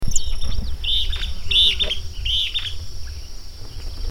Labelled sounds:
Yellow-bellied Elaenia (Elaenia flavogaster)
- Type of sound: song
- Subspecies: flavogaster
- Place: Forestal Belga (Cruce Caballero), San Pedro, Misiones, Argentina
- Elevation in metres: 420
- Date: 2019-10-21 10:00
- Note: BLL537-05 "AVES ARGENTINAS/AOP Inventario Fauna"